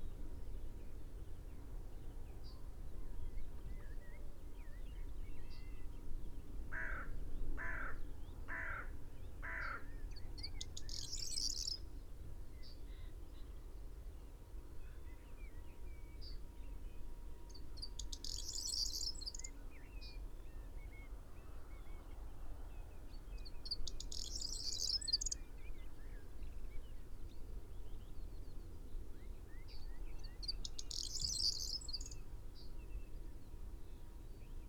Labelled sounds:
Corn Bunting (Emberiza calandra)
- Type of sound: song